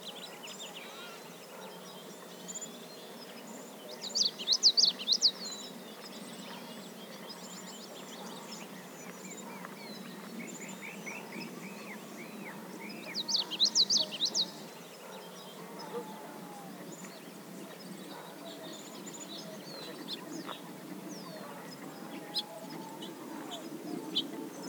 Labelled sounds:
Common Yellowthroat (Geothlypis trichas)
- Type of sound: song